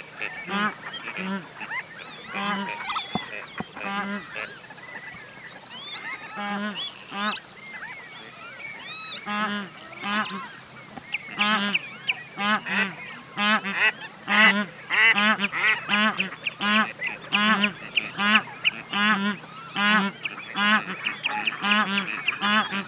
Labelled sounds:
Bar-headed Goose (Anser indicus)
- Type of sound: call